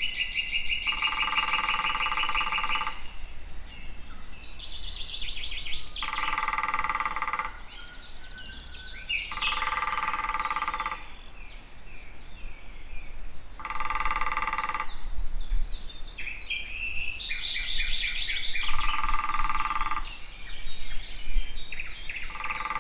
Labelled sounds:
Lesser Spotted Woodpecker (Dryobates minor)
- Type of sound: drumming